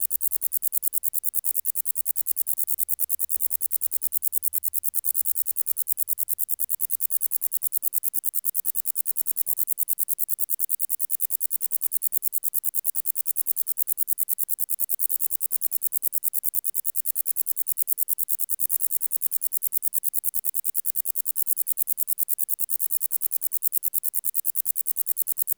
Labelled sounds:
Croatian Meadow Bush-cricket (Bicolorana kraussi)
- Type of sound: calling song